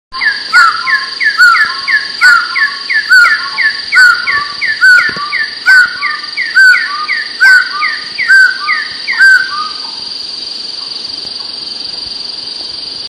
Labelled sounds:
Hainan Partridge (Arborophila ardens)
- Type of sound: song
- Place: Jianfengling Nature Reserve, Hainan Island, China
- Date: 2013-06-06